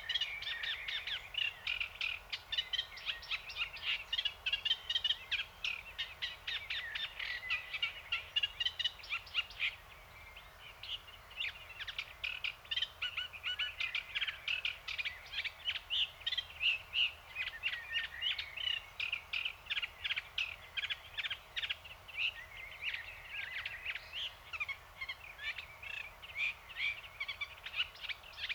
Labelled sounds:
Eurasian Reed Warbler (Acrocephalus scirpaceus)
- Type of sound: song